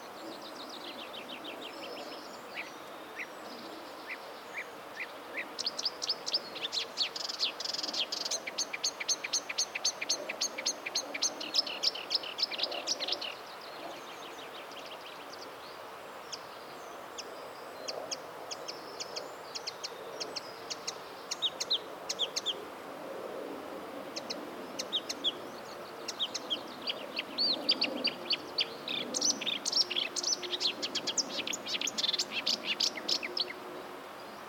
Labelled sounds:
Marsh Warbler (Acrocephalus palustris)
- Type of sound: song